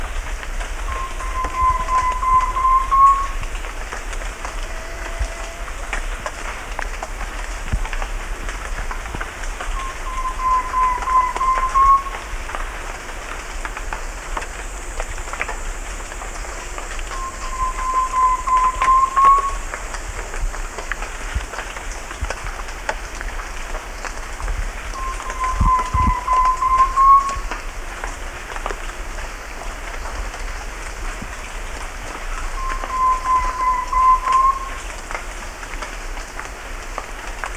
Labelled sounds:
Tepui Antpitta (Myrmothera simplex)
- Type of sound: song
- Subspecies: simplex
- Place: La Escalera, Sierra de Lema, Bolívar, Venezuela
- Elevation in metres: 1300
- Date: 1994-07-13